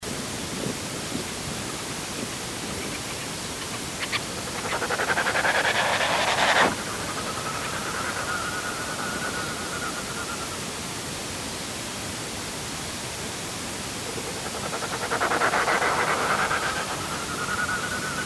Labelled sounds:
Puna Snipe (Gallinago andina)
- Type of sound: call, song, instrumental song, various calls
- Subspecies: andina
- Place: Salta: El Churcal, Tin Tin, PN Cardones, Argentina
- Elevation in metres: 2855
- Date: 2019-11-18 05:35